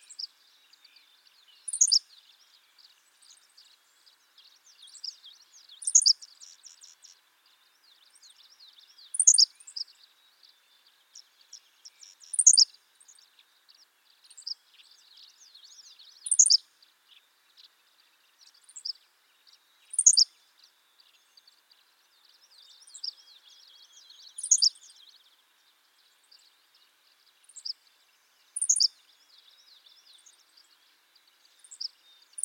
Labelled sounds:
Henslow's Sparrow (Centronyx henslowii)
- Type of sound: song